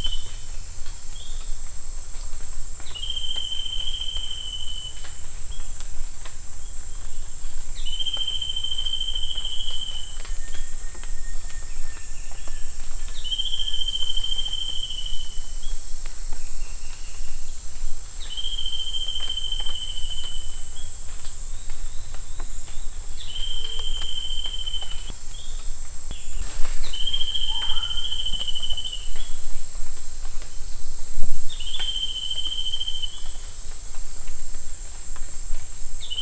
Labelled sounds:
Trilling Gnatwren (Ramphocaenus melanurus)
- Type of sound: song